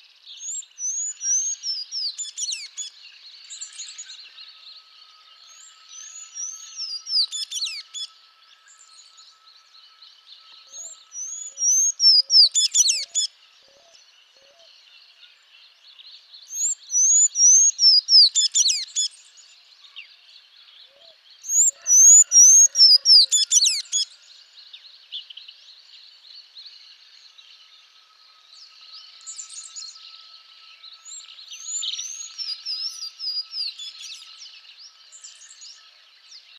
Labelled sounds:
Sayaca Tanager (Thraupis sayaca)
- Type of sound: song